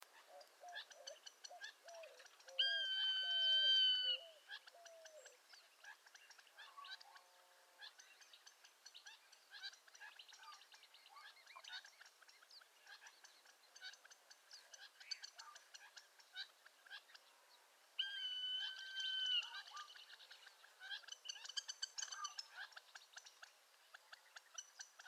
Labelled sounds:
Swainson's Hawk (Buteo swainsoni)
- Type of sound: call
- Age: adult
- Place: Rodeo, Hidalgo County, New Mexico, United States
- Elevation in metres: 1200
- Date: 2018-07-14 07:14
- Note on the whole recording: perched rufous adult calling; interval shortened at 0:29 and 2:07; 15 m up on top of an isolated tree